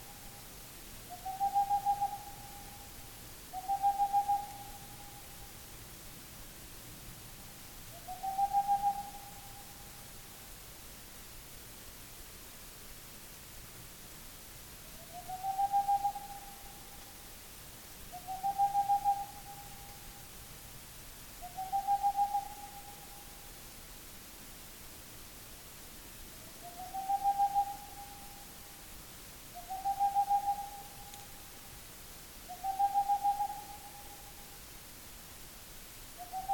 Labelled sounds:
Boreal Owl (Aegolius funereus)
- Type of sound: song